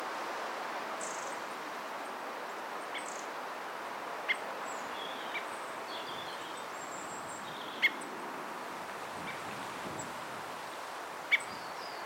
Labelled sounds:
Redwing (Turdus iliacus)
- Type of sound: call
- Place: Gortdotia North, County Cork, Ireland
- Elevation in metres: 160
- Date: 2020-01-07 15:20
- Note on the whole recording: Two distinct call types given by a small group of Redwing, both perched and in flight. High pass filter applied below 1.5kHz. Still some interference from vegetation moving in the breeze